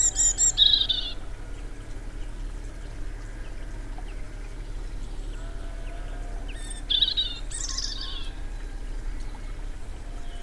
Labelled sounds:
European Robin (Erithacus rubecula)
- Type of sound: song